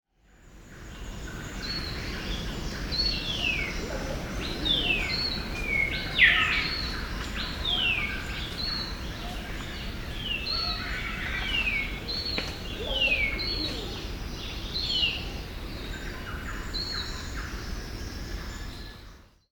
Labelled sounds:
White-eared Monarch (Carterornis leucotis)
- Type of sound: song
- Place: Wallaman Falls Rd, Girringun National Park, Queensland, Australia
- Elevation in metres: 600
- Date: 2018-09-08 08:00